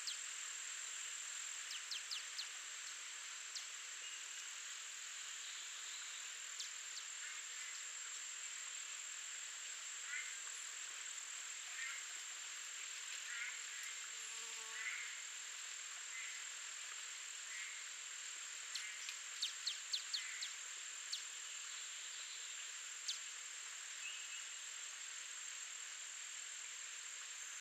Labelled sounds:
Wine-throated Hummingbird (Selasphorus ellioti)